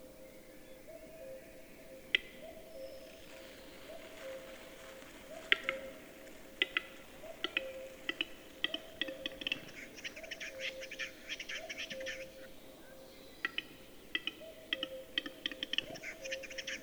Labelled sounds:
Western Capercaillie (Tetrao urogallus)
- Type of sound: song